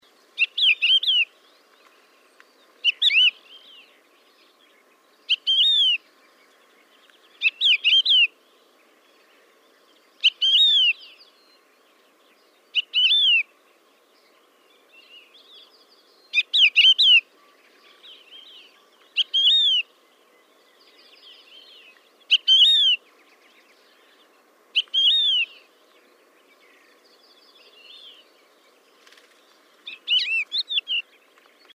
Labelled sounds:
Thekla's Lark (Galerida theklae)
- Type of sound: call
- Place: Spain Creu de Sant Bernat_Anoia, Catalunya, Spain
- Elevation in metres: 600
- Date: 2012-05-26 7:42